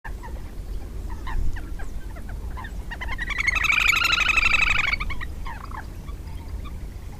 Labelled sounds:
Little Grebe (Tachybaptus ruficollis)
- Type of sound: call
- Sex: female, male
- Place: doñana visitable, sevilla, andalucía, Spain
- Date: 2017-03-20
- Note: Dúo de pareja. grabado en un canal con sus orillas cubiertas de vegetación densa